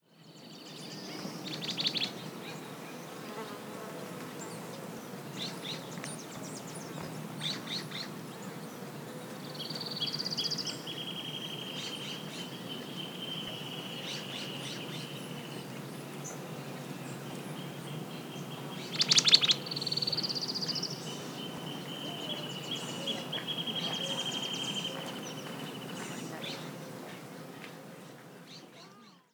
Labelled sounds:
Oak Titmouse (Baeolophus inornatus)
- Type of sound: song
- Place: Santa Barbara, California, Inspiration Point Trail, United States
- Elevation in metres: 300
- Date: 2018-04-23 08:26